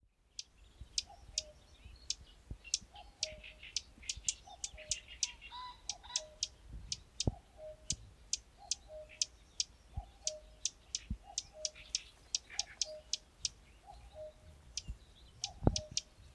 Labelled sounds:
Dusky Warbler (Phylloscopus fuscatus)
- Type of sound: call
- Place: Muraviovka Park, Russian Federation
- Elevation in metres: 120
- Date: 2016-05-26 11:30